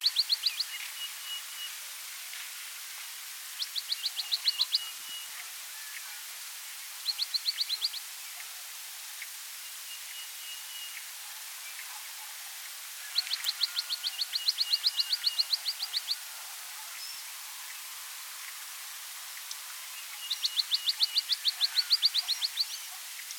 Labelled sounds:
Jameson's Firefinch (Lagonosticta rhodopareia)
- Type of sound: call
- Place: Pretoria, City of Tshwane Metropolitan Municipality, Gauteng, South Africa
- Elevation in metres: 1384
- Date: 2022-03-20 06:34
- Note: Normalize, high-pass filter. Perched in an open tree for a little while